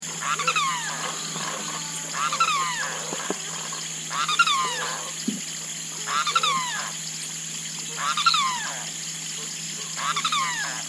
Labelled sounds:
Limpkin (Aramus guarauna)
- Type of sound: song
- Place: Close to Trinidad, along road to San Javier, Beni, Bolivia
- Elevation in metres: 125
- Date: 1997-02-19 19:00